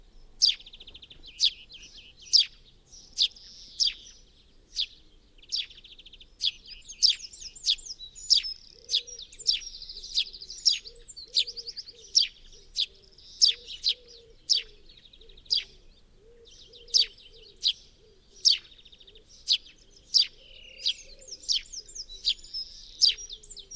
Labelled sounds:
Eurasian Tree Sparrow (Passer montanus)
- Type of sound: call
- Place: Ryedale District (near Helperthorpe), North Yorkshire, England, United Kingdom
- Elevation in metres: 80
- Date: 2014-06-23 04:55